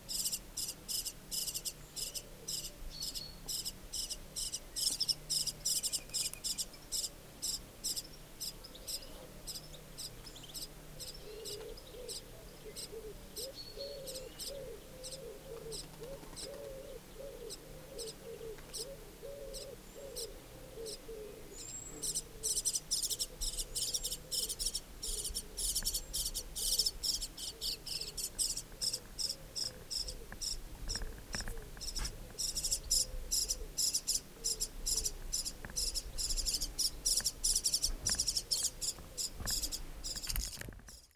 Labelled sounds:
Common Starling (Sturnus vulgaris)